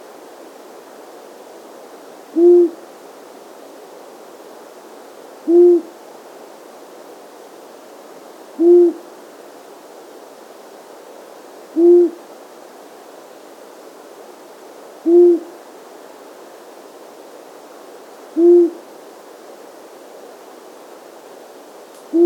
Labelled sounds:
Long-eared Owl (Asio otus)
- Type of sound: song